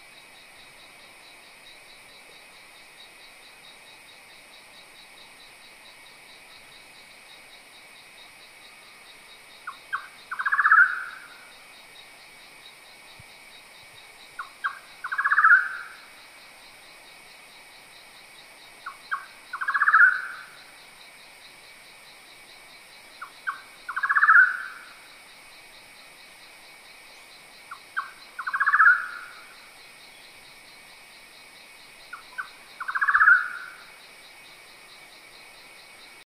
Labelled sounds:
Golden-naped Barbet (Psilopogon pulcherrimus)
- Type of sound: song